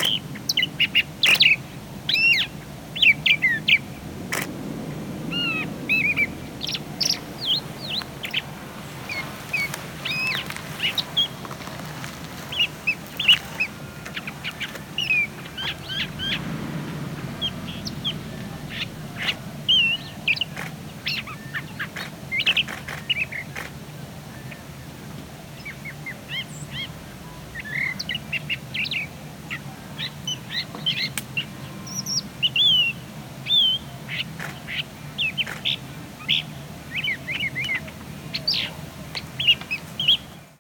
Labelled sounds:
Crissal Thrasher (Toxostoma crissale)
- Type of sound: song